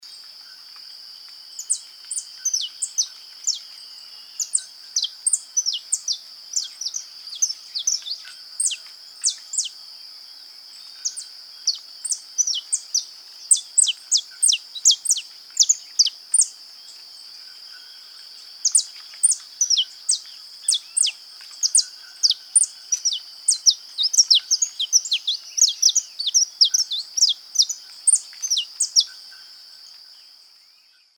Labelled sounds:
Saffron Finch (Sicalis flaveola)
- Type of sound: song
- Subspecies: pelzelni
- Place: Reserva Volta Velha, Itapoá, SC, Brazil
- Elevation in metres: 10
- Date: 2002-08-29 11:01
- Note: Grounds of pousada and adjacent fazenda in a cleared area in coastal forest. Male